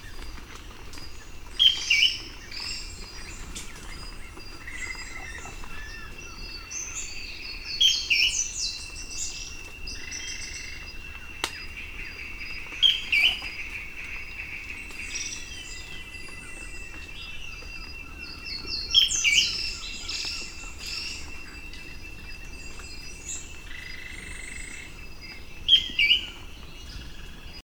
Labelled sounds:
Ferruginous Antbird (Drymophila ferruginea)
- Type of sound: song